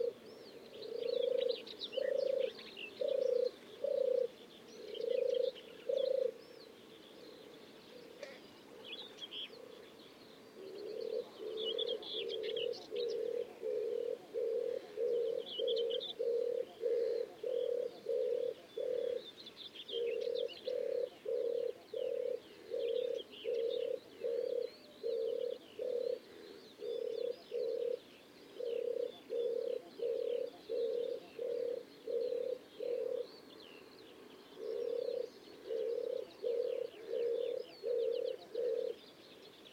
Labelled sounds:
European Turtle Dove (Streptopelia turtur)
- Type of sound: song